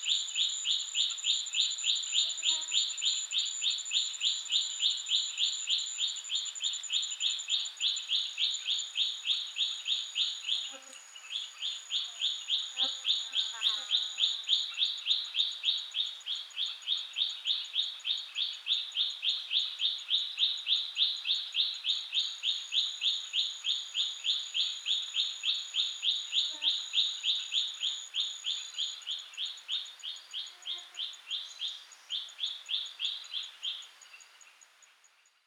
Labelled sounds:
Little Spiderhunter (Arachnothera longirostra)
- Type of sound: song